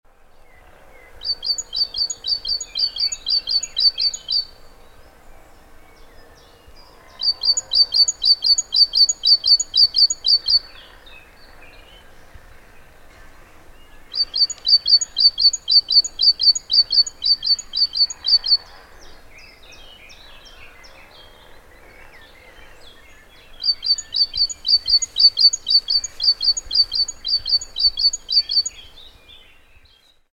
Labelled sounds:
Great Tit (Parus major)
- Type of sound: song
- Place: Le Hucel, Thollon-les-Mémises, Haute-Savoie, France
- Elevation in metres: 900
- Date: 2013-04-23